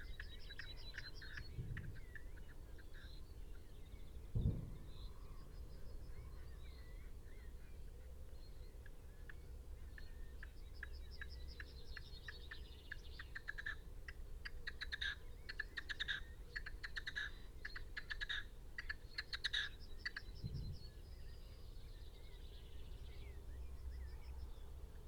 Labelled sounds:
Red-legged Partridge (Alectoris rufa)
- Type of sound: call